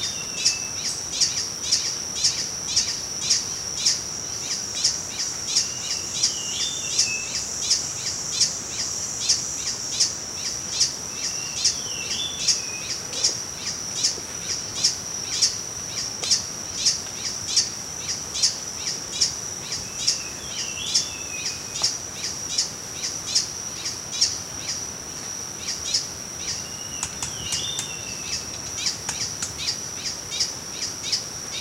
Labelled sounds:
Green Hermit (Phaethornis guy)
- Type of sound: song